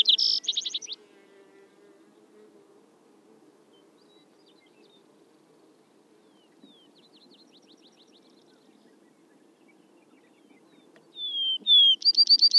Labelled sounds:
Vesper Sparrow (Pooecetes gramineus)
- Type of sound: song